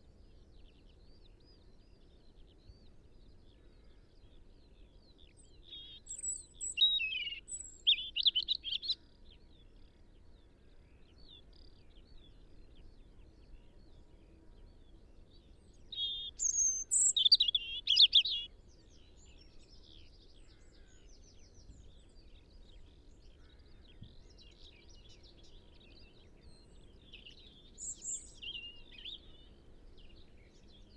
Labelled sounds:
European Robin (Erithacus rubecula)
- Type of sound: song